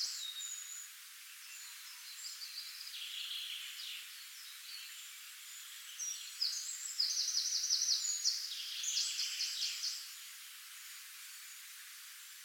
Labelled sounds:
Eurasian Wren (Troglodytes troglodytes)
- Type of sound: song